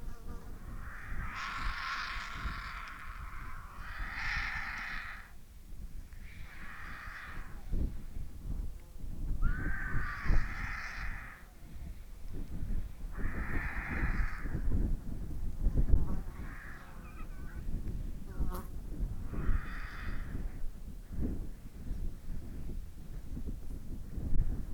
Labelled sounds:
Griffon Vulture (Gyps fulvus)
- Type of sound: call